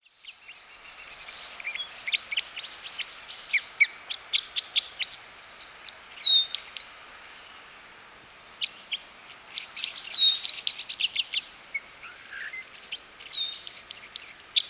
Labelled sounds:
Red Crossbill (Loxia curvirostra)
- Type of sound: song
- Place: Myckelmyra, Falun, Sweden
- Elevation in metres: 200
- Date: 2019-11-03 11:00